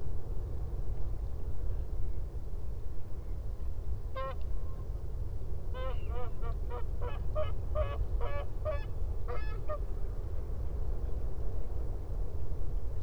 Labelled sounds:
Whooper Swan (Cygnus cygnus)
- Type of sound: call
- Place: Tacumshin Lake (East End), County Wexford, Ireland
- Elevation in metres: 0
- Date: 2024-01-06 23:30